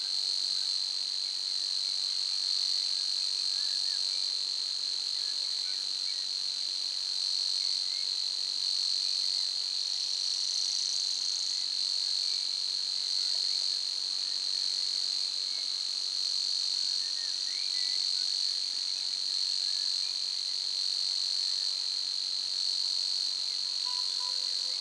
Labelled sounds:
Savi's Warbler (Locustella luscinioides)